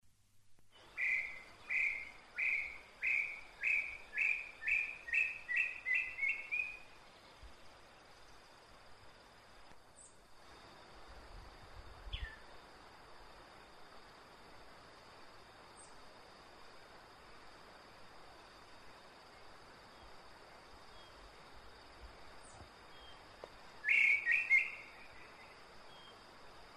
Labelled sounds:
Brown Tinamou (Crypturellus obsoletus)
- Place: Apa Apa forest, near Chulumani, Bolivia
- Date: 2006-04-19 09:00